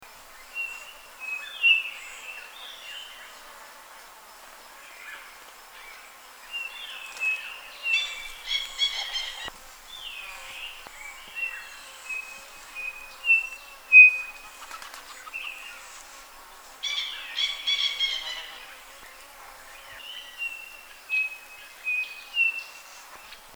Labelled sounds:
Chinspot Batis (Batis molitor)
- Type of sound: song
- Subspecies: palliditergum
- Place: Dzalanyama Forest Reserve, southern access road, Central Region, Malawi
- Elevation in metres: 1200
- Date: 2015-11-26 11:18